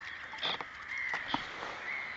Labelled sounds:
White-winged Tern (Chlidonias leucopterus)
- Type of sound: flight call
- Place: Russian Federation Alatyr, Russian Federation
- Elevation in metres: 80
- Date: 2013-06-08 03:00